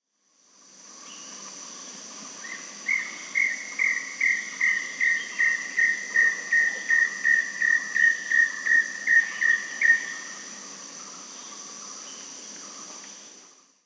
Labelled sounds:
Blue-eared Barbet (Psilopogon duvaucelii)
- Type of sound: call
- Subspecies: cyanotis
- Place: Kaeng Krachan National Park, KM 26-29, Phetchaburi, Thailand
- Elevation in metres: 900
- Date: 2017-12-12 09:30